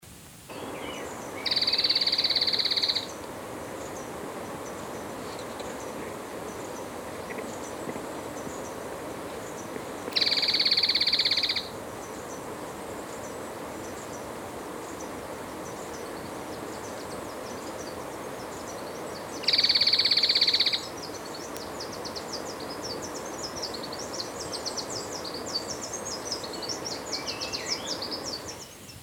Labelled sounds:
Trilling Tapaculo (Scytalopus parvirostris)
- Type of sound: scold
- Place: Cusco: near Machu Picchu, Peru
- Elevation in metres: 2550
- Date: 1983-07-07